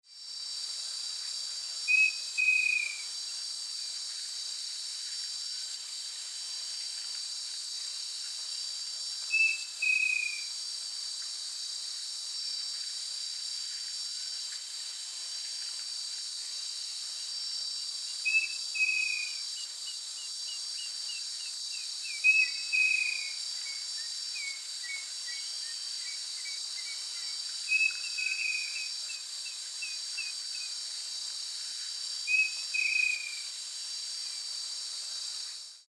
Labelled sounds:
Striped Kingfisher (Halcyon chelicuti)
- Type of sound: song
- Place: Burongo Forest, Murchinson's falls National Park, Uganda
- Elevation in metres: 850
- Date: 2015-03-12 10:22